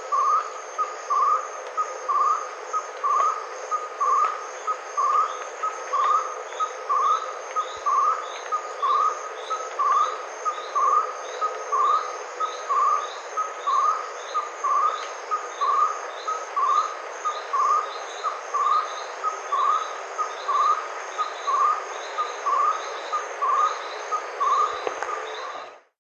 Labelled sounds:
Chestnut-headed Crake (Rufirallus castaneiceps)
- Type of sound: song